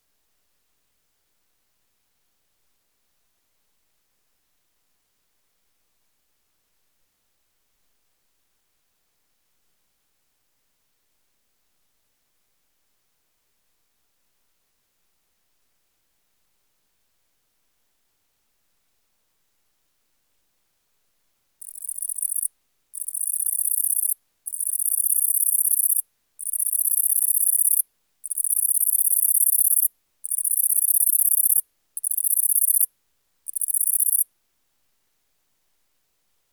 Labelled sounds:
Tenerife Green Bush-cricket (Calliphona koenigi)
- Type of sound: calling song